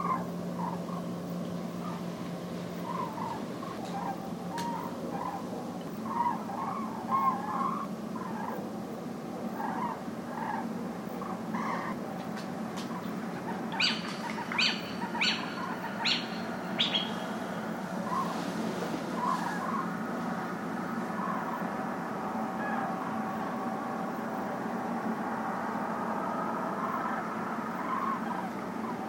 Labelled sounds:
Common Crane (Grus grus)